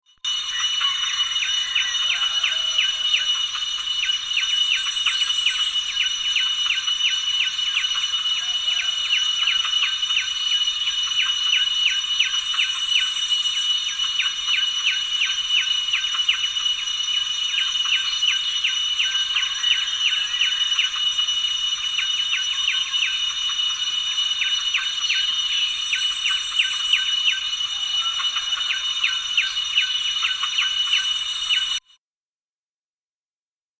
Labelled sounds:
Pin-striped Tit-Babbler (Mixornis gularis)
- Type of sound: song
- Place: Khao Sok, Thailand
- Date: 2002-12-21